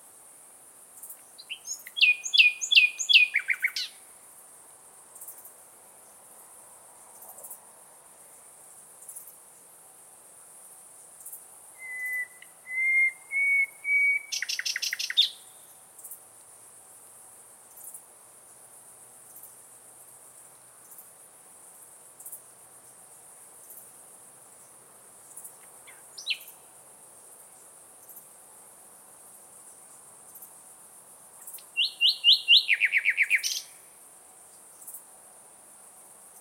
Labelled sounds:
Common Nightingale (Luscinia megarhynchos)
- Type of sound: song